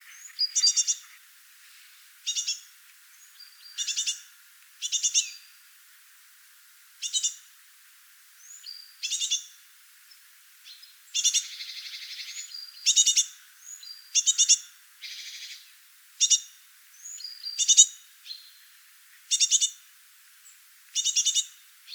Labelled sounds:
Eurasian Blue Tit (Cyanistes caeruleus)
- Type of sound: alarm angry(?)
- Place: Augsburg, Siebentischwald, (FeWe), Germany
- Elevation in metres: 500
- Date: 2013-12-30 09:00
- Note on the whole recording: in mixed forest - Bull Finch calling around 0:25